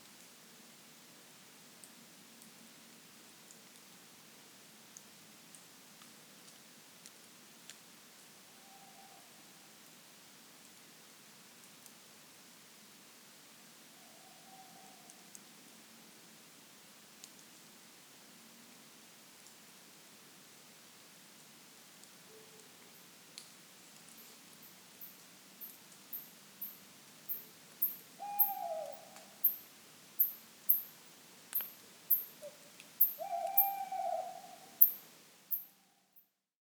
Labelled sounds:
Tawny Owl (Strix aluco)
- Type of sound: song